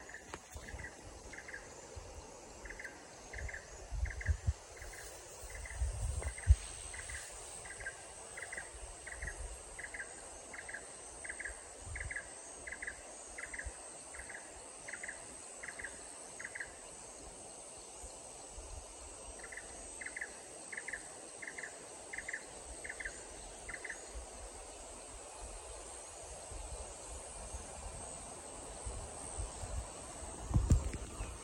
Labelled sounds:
Blue-eared Barbet (Psilopogon duvaucelii)
- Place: Kirirom National Park (near Traeng Trayueng), Phnom Sruoch, Kampong Speu Province, Cambodia
- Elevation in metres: 600
- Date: 2022-05-15 10:30
- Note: I think this might be a moustached barbet, but the call in this recording doesn't have as many notes as the moustached barbet I recorded here 4 months earlier. Vegetation is open coniferous woodland with semi-closed canopy and herbaceous (not woody) understory